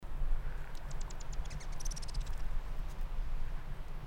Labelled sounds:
Blue-bearded Helmetcrest (Oxypogon cyanolaemus)
- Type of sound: alarm call
- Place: Laguna #3, Complejo de Lagunas de Sevilla, Sierra Nevada de Santa Marta, Ciénaga, Magdalena, Colombia
- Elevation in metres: 3744
- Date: 2015-12-13 07:30